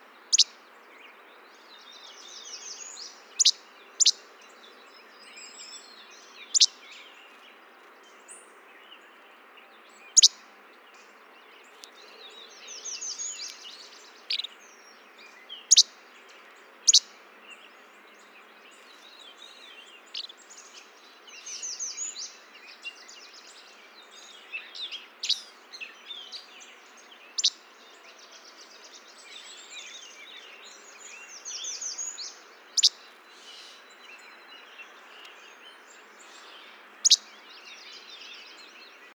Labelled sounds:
Least Flycatcher (Empidonax minimus)
- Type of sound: song